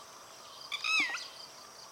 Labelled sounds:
Red-wattled Lapwing (Vanellus indicus)
- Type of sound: call
- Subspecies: atronuchalis
- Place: Tambon Bang Kacha, Amphoe Mueang Chanthaburi, Chang Wat Chanthaburi, Thailand
- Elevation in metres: 0
- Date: 2019-08-19 10:25